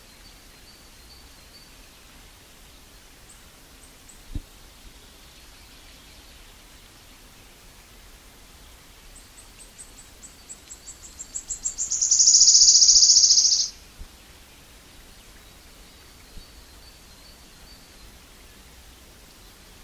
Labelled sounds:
Wood Warbler (Phylloscopus sibilatrix)